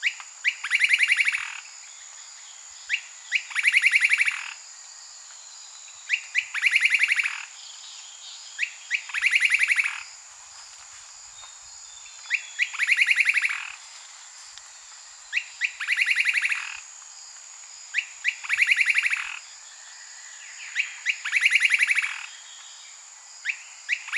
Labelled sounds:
Brown-rumped Foliage-gleaner (Automolus melanopezus)
- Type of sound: song